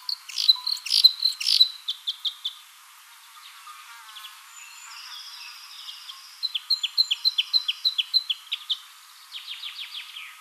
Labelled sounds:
Red Crossbill (Loxia curvirostra)
- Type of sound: song